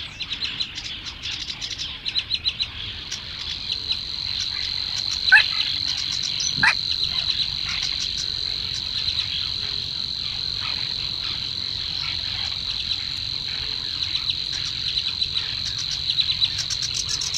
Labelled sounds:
Sedge Warbler (Acrocephalus schoenobaenus)
- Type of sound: song